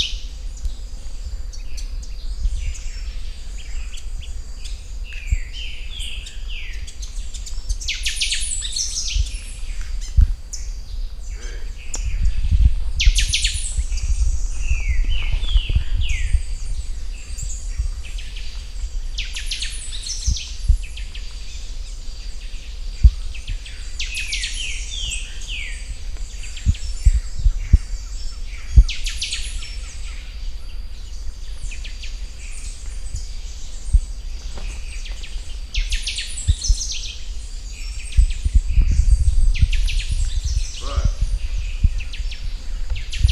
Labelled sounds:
Buffy-fronted Seedeater (Sporophila frontalis)
- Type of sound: song